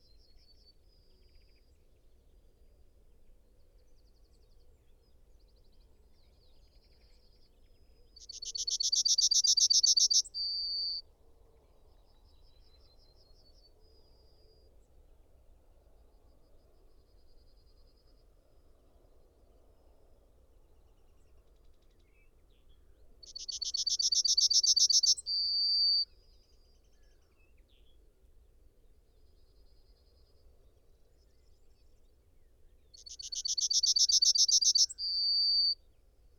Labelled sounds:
Yellowhammer (Emberiza citrinella)
- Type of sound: song